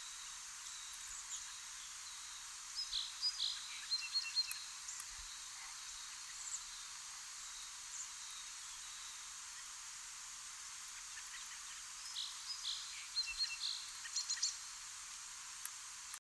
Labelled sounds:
Song Sparrow (Melospiza melodia)
- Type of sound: song